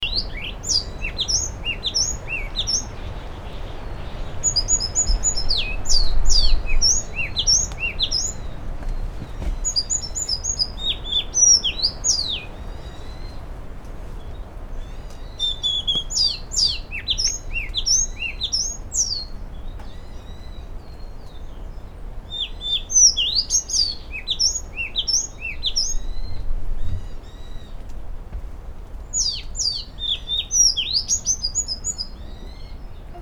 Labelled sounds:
Madagascar Magpie-Robin (Copsychus albospecularis)
- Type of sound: song
- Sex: male
- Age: adult
- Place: Antsiranana Urban, Antsiranana Province, Madagascar
- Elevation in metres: 30
- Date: 2020-08-18 15:30
- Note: Classic song